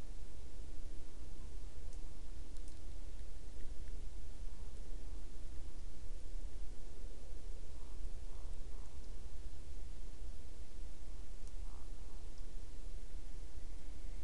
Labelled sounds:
Eurasian Woodcock (Scolopax rusticola)